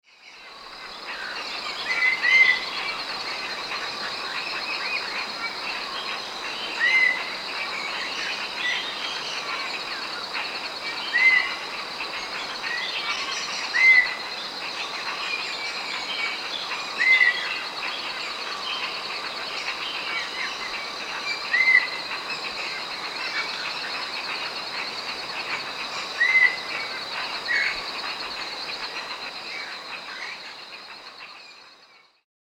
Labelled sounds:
White-cheeked Laughingthrush (Pterorhinus vassali)
- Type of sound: song
- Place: Ta Nung Valley, Vietnam
- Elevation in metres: 1400